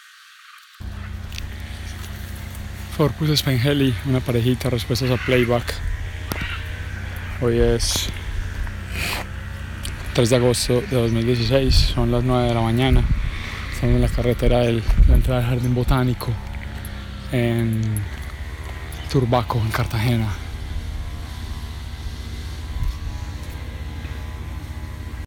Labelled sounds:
Turquoise-winged Parrotlet (Forpus spengeli)
- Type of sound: call